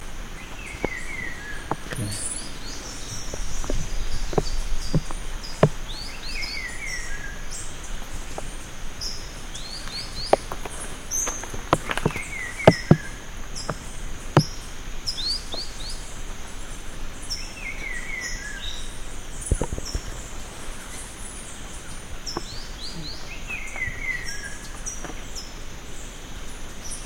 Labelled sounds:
Slate-colored Grosbeak (Saltator grossus)
- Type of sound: song
- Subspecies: grossus
- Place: Maycu NR, Zamora Chinchipe, Ecuador
- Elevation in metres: 1000
- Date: 2020-01-31 11:20